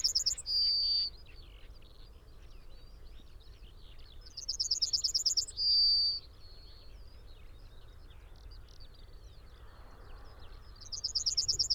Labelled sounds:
Yellowhammer (Emberiza citrinella)
- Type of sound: song